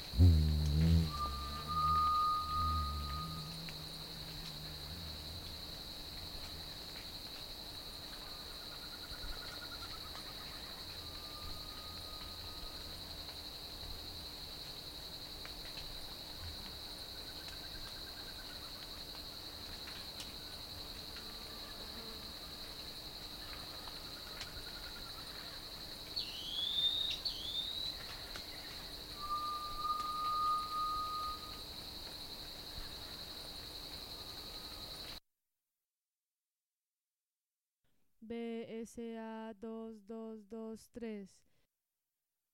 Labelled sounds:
Cinereous Tinamou (Crypturellus cinereus)
- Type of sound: song